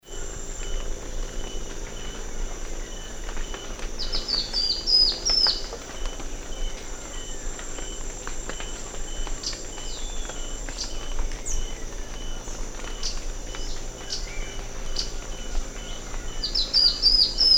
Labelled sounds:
Black-throated Antbird (Myrmophylax atrothorax)
- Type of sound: call, song
- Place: São Gabriel da Cachoeira, Amazonas, Brazil
- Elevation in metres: 70
- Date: 1998-12-18 09:42
- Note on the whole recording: left bank of rio Negro - terra firme forest - pair seen - song probably by male